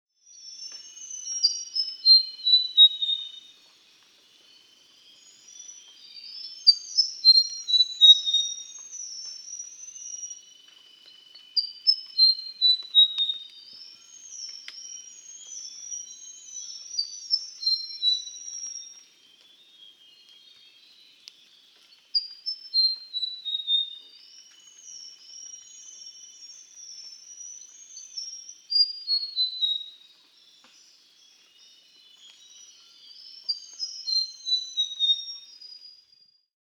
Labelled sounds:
White-throated Fantail (Rhipidura albicollis)
- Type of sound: song
- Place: Telecom loop. Fraser's Hill (Bukit Fraser), Pahang, Malaysia
- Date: 2014-05-25 07:00